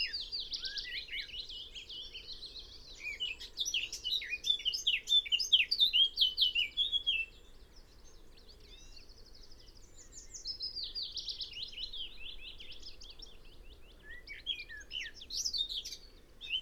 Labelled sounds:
Eurasian Blackcap (Sylvia atricapilla)
- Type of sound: song